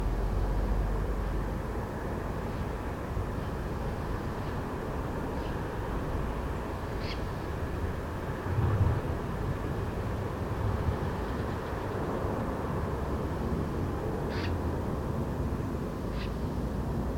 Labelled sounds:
Common Snipe (Gallinago gallinago)
- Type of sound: nocturnal flight call
- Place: Arrondissement de Caen (near Feuguerolles-Bully), Calvados, Normandie, France
- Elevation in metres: 60
- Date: 2021-10-09 00:53